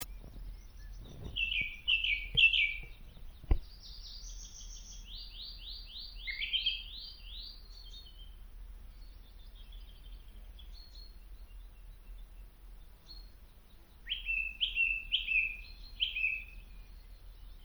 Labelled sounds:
Song Thrush (Turdus philomelos)
- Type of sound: song
- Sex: male
- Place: Trento, Provincia di Trento, Trentino-Alto Adige, Italy
- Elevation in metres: 1600
- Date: 2013-06-16 08:00